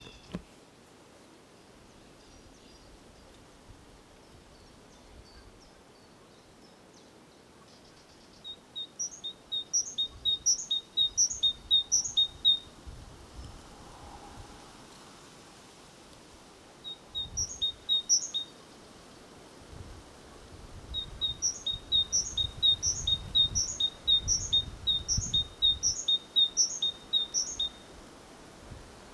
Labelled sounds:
Great Tit (Parus major)
- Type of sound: song
- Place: Conceição de Tavira, Tavira, Faro, Portugal
- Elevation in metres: 90
- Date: 2019-03-02 14:48